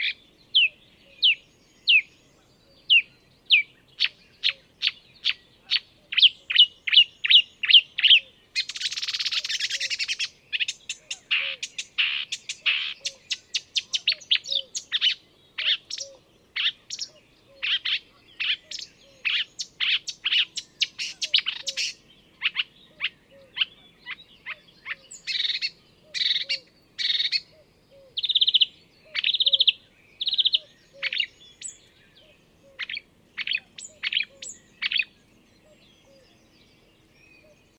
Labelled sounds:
Marsh Warbler (Acrocephalus palustris)
- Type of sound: song